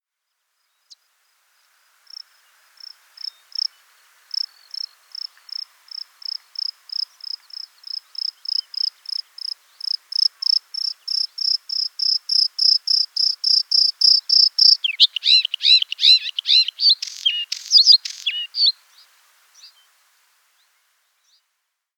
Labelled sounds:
Bluethroat (Luscinia svecica)
- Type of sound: song
- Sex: male
- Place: Træna, Nordland, Norway
- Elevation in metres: 0
- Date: 2015-05-25 08:30